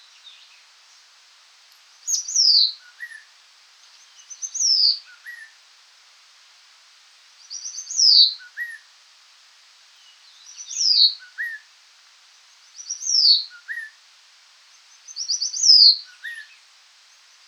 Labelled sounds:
White-breasted Wood Wren (Henicorhina leucosticta)
- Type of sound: song